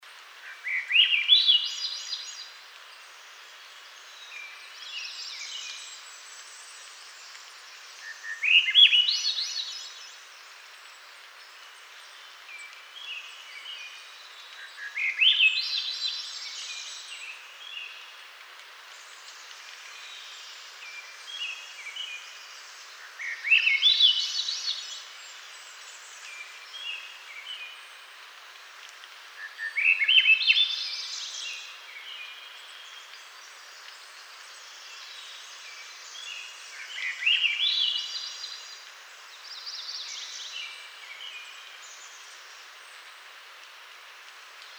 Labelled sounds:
Swainson's Thrush (Catharus ustulatus)
- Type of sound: song
- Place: 10 km N of Stewart, British Columbia, Canada
- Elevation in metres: 80
- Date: 2014-06-24 05:58
- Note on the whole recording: Individual No 5 recorded here; this may be a hybrid zone, more toward the swainsoni end, but some signs of ustulatus in this area; no idea about this specific bird; singing high in conifer forest